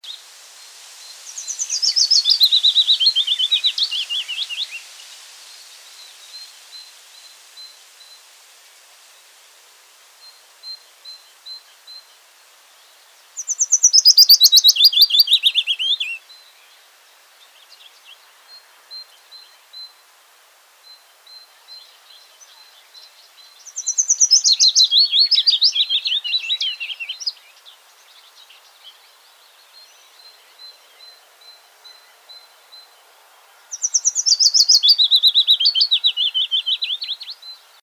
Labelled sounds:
Willow Warbler (Phylloscopus trochilus)
- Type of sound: song
- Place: Wahner Heide, Herfeld, Germany
- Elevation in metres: 100
- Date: 2020-05-01 11:51